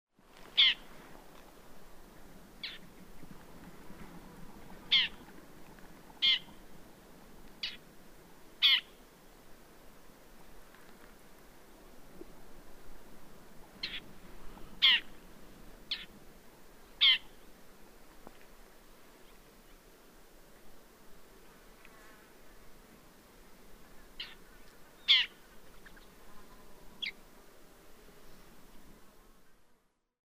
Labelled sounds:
Red-tailed Shrike (Lanius phoenicuroides)
- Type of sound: call
- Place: Topar, Kazakhstan
- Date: 2023-05-25 12:00